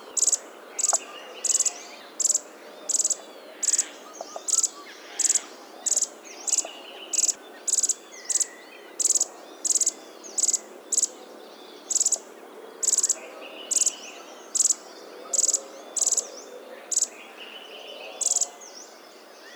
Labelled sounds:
Chestnut-vented Nuthatch (Sitta nagaensis)
- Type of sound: call